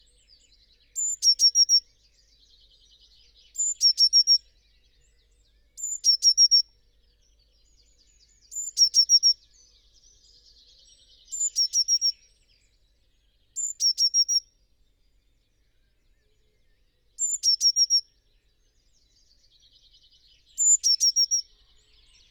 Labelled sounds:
Eurasian Blue Tit (Cyanistes caeruleus)
- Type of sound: call
- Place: Ryedale District (near Helperthorpe), North Yorkshire, England, United Kingdom
- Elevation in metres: 80
- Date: 2017-05-02 05:06